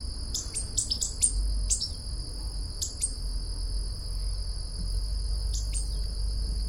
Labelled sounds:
Black-chested Sparrow (Peucaea humeralis)
- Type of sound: alarm call
- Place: CAmino a los limones Tlayecac Morelos, Mexico
- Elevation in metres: 1400
- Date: 2016-07-12 07:00